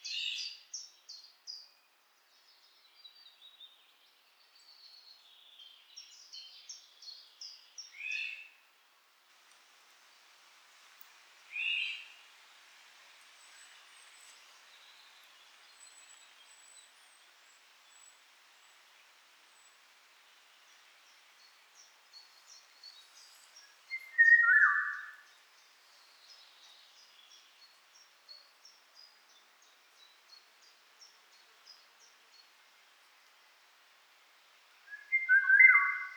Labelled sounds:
Eurasian Golden Oriole (Oriolus oriolus)